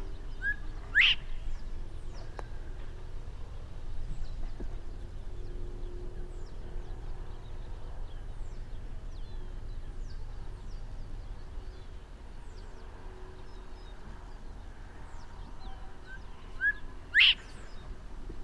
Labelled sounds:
Northern Bobwhite (Colinus virginianus)
- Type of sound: song